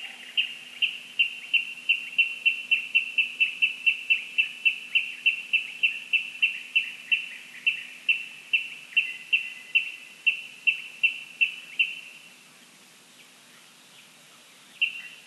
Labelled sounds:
Water Rail (Rallus aquaticus)
- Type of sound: song